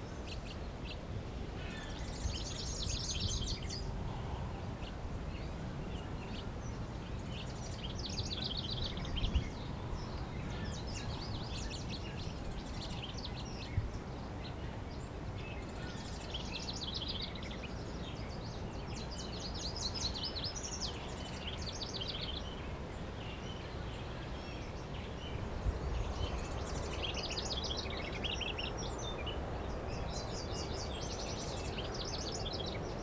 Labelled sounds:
House Finch (Haemorhous mexicanus)
- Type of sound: song